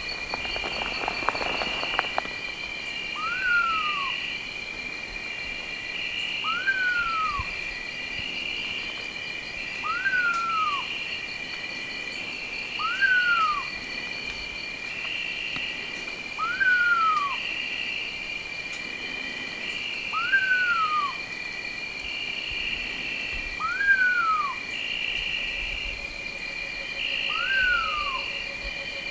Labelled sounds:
Cinnamon Screech Owl (Megascops petersoni)